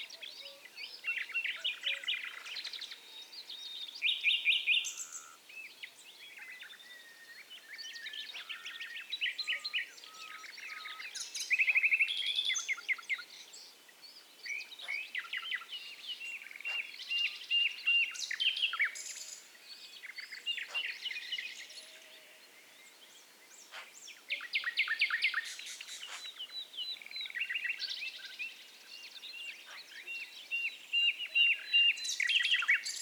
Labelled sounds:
Common Nightingale (Luscinia megarhynchos)
- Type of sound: song